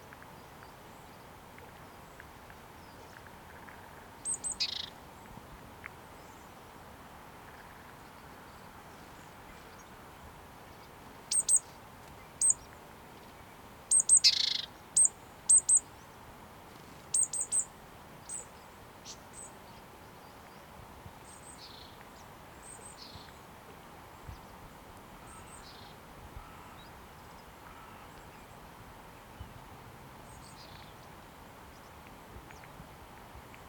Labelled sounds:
Great Tit (Parus major)
- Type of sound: call